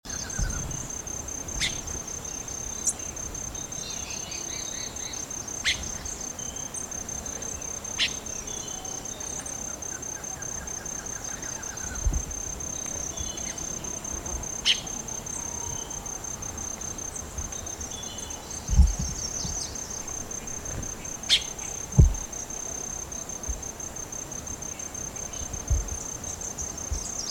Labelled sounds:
Flame-rumped Tanager (Ramphocelus flammigerus)
- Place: Reserva Bremen, bosque entresacado y secundarios, Colombia
- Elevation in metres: 1750
- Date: 2001-08-19